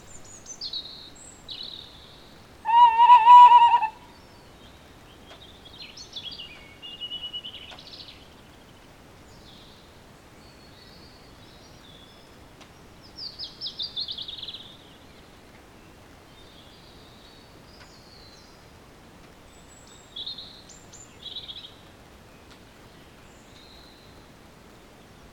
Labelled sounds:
Tawny Owl (Strix aluco)
- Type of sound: song